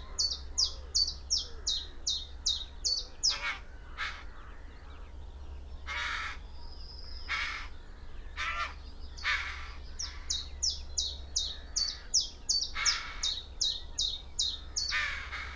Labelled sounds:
Carrion Crow (Corvus corone)